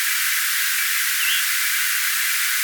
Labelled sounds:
Veery (Catharus fuscescens)
- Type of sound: nocturnal flight call
- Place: Rahway, Union County, New Jersey, United States
- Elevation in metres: 10
- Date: 2021-05-21 22:00
- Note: NFC Station Suburb